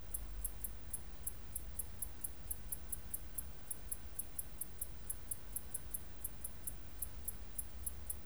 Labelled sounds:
Decticus albifrons
- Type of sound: calling song
- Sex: male
- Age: adult
- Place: Herault ?, Umg. Montpellier, France
- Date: 1981-10-02
- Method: studio recording
- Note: Filename: deal8109_125.wav; light: position-detection lamp; tape no.: R81-6; freisitzend; Mikroentfernung 22 cm